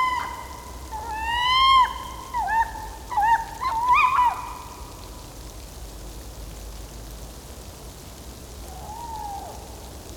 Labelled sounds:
Tawny Owl (Strix aluco)